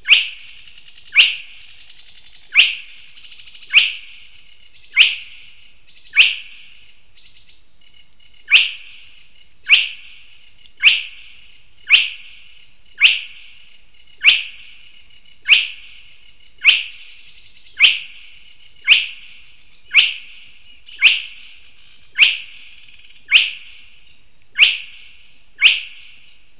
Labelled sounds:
Spotted Crake (Porzana porzana)
- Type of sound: song